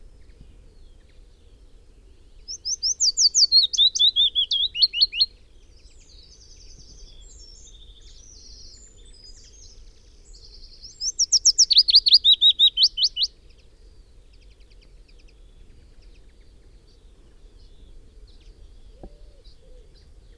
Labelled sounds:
Willow Warbler (Phylloscopus trochilus)
- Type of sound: song
- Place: Ryedale District (near West Lutton), North Yorkshire, England, United Kingdom
- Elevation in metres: 100
- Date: 2012-05-06 07:38